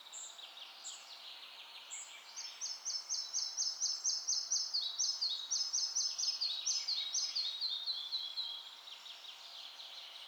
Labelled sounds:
Red-breasted Flycatcher (Ficedula parva)
- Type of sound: song